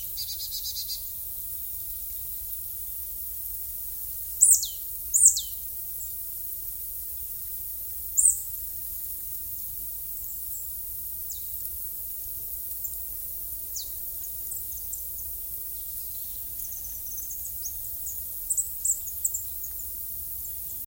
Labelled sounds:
Marsh Tit (Poecile palustris)
- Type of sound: call
- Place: Heiligenberganlage, Heidelberg, Germany
- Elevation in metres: 400
- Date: 2021-11-23 10:37